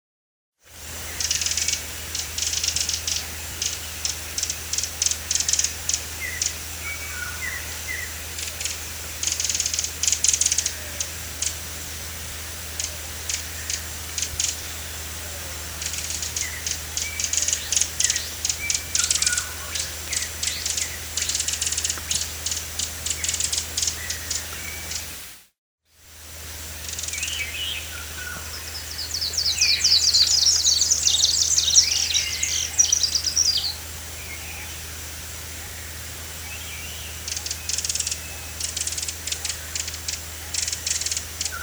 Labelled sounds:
White-shouldered Fairywren (Malurus alboscapulatus)
- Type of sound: call, song
- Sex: female, male
- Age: adult
- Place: Ok Menga, North Fly, Western Province, Papua New Guinea
- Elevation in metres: 380
- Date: 1993-10-13 07:15
- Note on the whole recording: Song at 29 secs